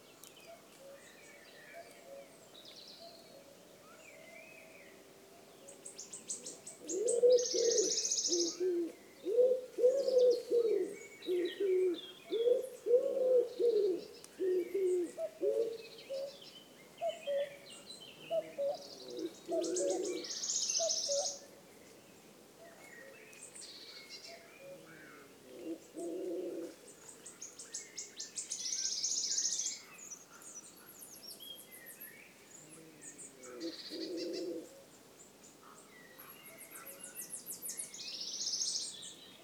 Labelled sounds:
Common Wood Pigeon (Columba palumbus)
- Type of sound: song